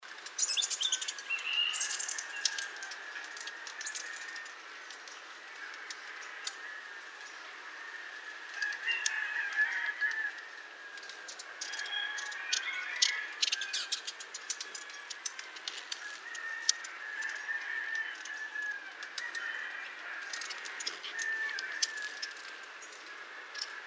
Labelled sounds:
Violet-crowned Hummingbird (Leucolia violiceps)
- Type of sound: call, song
- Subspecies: ellioti
- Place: Alamos, Sonora, Mexico
- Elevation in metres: 300
- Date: 2014-12-19 06:58
- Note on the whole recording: feeder in urban environment; interaction calls among birds contesting access to feeders; some good calls, but troublesome background